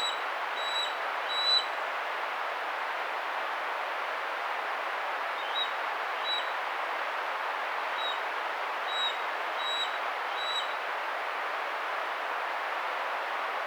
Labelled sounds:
Harris's Hawk (Parabuteo unicinctus)